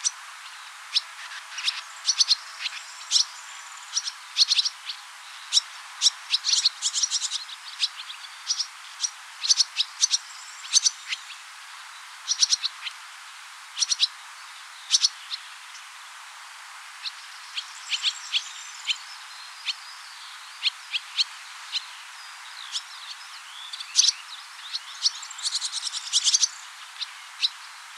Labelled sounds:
Barn Swallow (Hirundo rustica)
- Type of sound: call